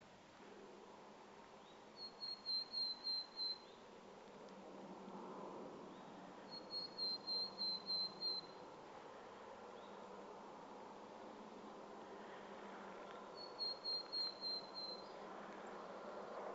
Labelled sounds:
Willow Tit (Poecile montanus)
- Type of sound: song
- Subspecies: borealis
- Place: Gornomariyskiy rayon, Mari El Republic, Russian Federation
- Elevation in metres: 90
- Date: 2013-04-11 06:00